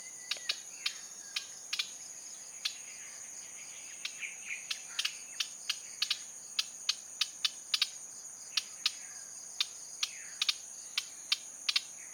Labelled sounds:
Oriental Reed Warbler (Acrocephalus orientalis)
- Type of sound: call
- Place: Kranji Marshes, Singapore
- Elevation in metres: 10
- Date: 2022-12-25 07:30